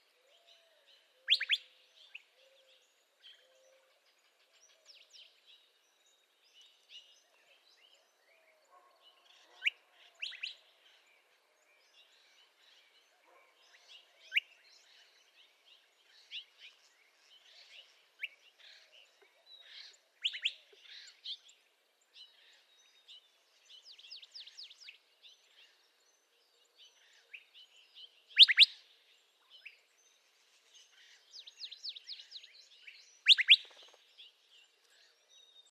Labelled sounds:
Curve-billed Thrasher (Toxostoma curvirostre)
- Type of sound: call